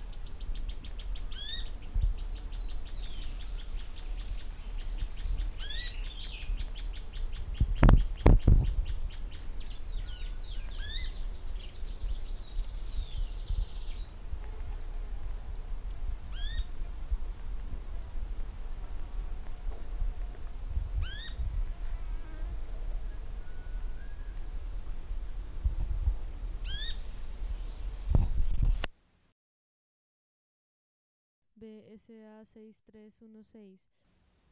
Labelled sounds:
Rufous Spinetail (Synallaxis unirufa)